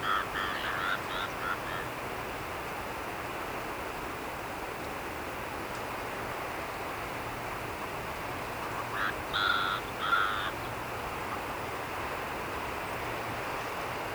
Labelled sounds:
Slender-billed Gull (Chroicocephalus genei)